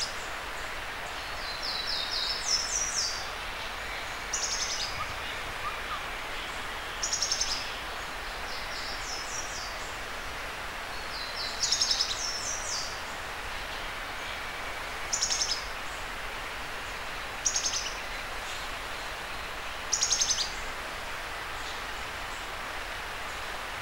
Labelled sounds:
Bay-ringed Tyrannulet (Phylloscartes sylviolus)
- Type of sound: song